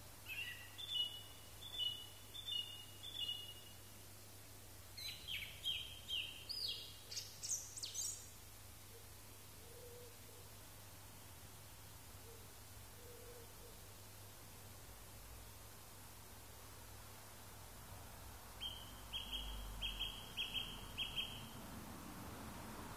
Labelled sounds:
Song Thrush (Turdus philomelos)
- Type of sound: song